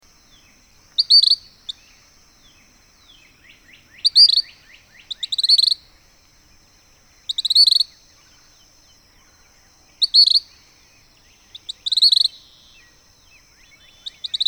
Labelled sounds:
Grey Kingbird (Tyrannus dominicensis)
- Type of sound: dawn song
- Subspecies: dominicensis
- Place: National Key Deer Refuge, Big Pine Key, Monroe Co., Florida, United States
- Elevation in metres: 1
- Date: 2012-05-17 06:20
- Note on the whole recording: natural vocalization from a bird singing in an open area on the edge of mangrove forest